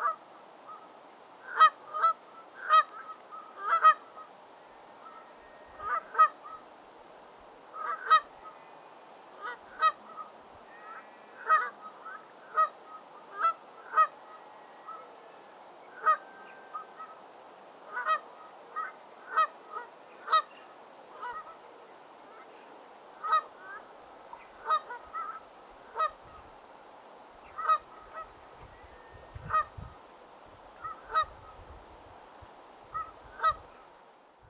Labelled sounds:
Canada Goose (Branta canadensis)
- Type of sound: call